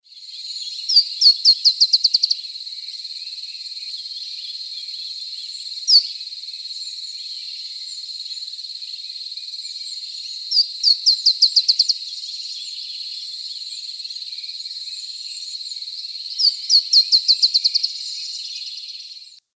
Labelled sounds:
Dusky-tailed Antbird (Drymophila malura)
- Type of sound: song
- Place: Ocampos, San Rafael, Itapua, Paraguay
- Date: 2001-10-14